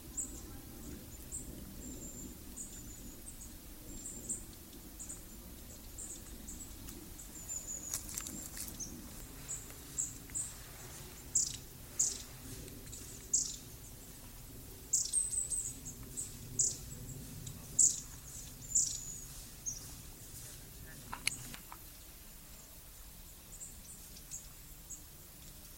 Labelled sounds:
Long-tailed Tit (Aegithalos caudatus)
- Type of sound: flight call